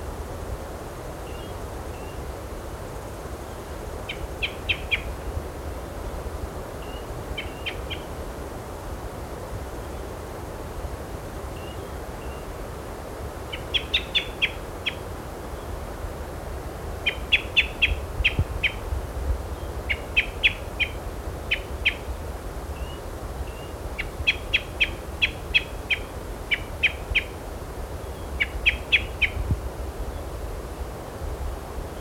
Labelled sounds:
Glossy-black Thrush (Turdus serranus)
- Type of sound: call